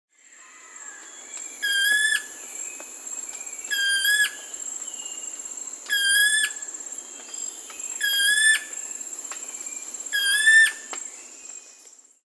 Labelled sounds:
Rufous-crowned Antpitta (Pittasoma rufopileatum)
- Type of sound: song
- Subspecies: rufopileatum
- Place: Esmeraldas: Playa de Oro, foothill zone ca. 7 km E of village, Río Santiago, Ecuador
- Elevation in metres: 130
- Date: 1997-04-30